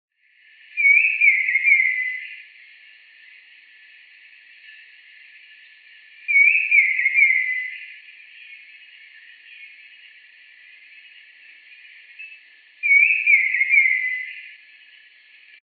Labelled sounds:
Slate-colored Grosbeak (Saltator grossus)
- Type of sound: song
- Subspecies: saturatus
- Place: La Selva, Heredia, Costa Rica
- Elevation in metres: 60
- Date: 2023-04-26 07:00